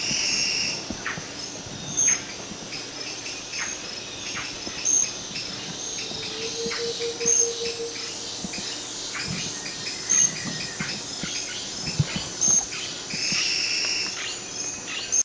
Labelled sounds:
Snethlage's Tody-Tyrant (Hemitriccus minor)